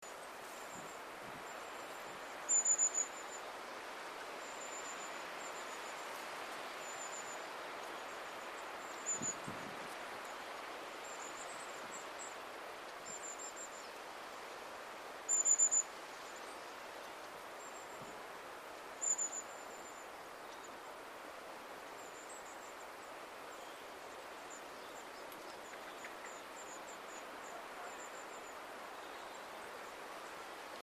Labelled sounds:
Long-tailed Tit (Aegithalos caudatus)
- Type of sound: call
- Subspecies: rosaceus
- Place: Chevington Pools, Northumberland, United Kingdom
- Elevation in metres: 7
- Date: 2010-10-29 08:00
- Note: a windy day